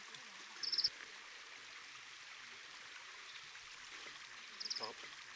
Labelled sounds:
Brown Accentor (Prunella fulvescens)
- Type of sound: call
- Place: Mankhan, Khovd, Mongolia
- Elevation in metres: 3100
- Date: 2022-08-26 09:00